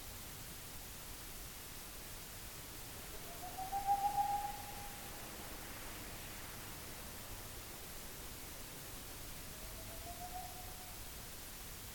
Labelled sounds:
Boreal Owl (Aegolius funereus)
- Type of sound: song